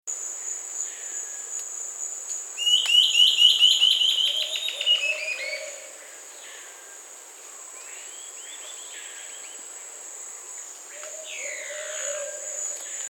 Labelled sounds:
Rufous-throated Antbird (Gymnopithys rufigula)
- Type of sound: song
- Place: Capuchinbird Road, Bolivar, Venezuela
- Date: 2007-01-01 07:00